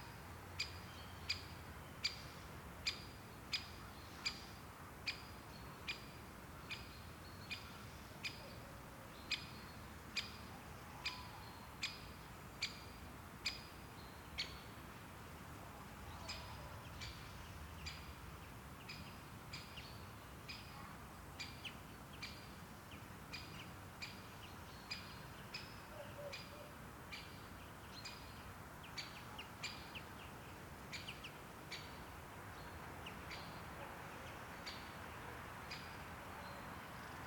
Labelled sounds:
Great Spotted Woodpecker (Dendrocopos major)
- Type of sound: call